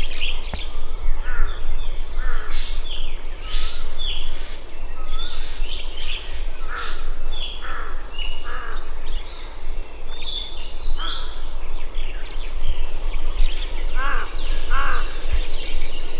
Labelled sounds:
Eastern Jungle Crow (Corvus levaillantii)
- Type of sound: call